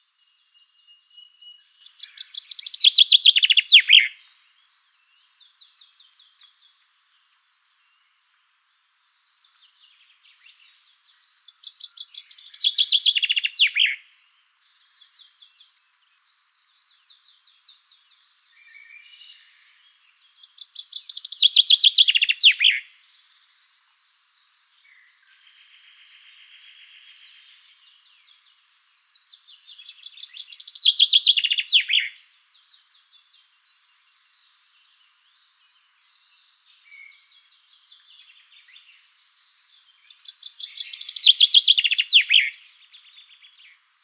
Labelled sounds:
Common Chaffinch (Fringilla coelebs)
- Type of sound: song
- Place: Lago di Perotto, Magliano in Toscana, Grosseto, Italy
- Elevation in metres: 70
- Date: 2008-04-14 10:00